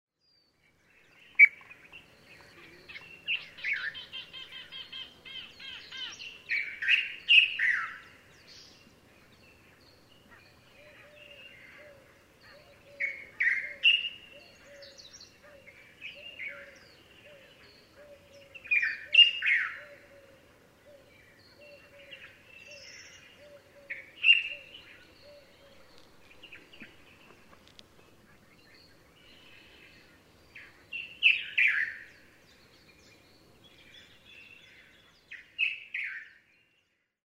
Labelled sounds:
White-spectacled Bulbul (Pycnonotus xanthopygos)
- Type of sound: song
- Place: Ayn Hamran, Dhofar, Oman
- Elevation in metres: 90
- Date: 2014-01-07 05:31
- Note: Bird sitting on an exposed twig, singing in the morning sun . Warm and windstill, no clouds. Recording Equipment: Telinga Pro 7 Stereo Dat Mic, Sounddevices 702